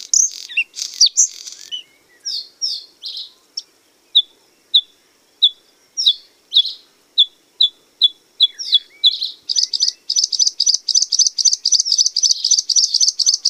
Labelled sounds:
Bluethroat (Luscinia svecica)
- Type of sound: song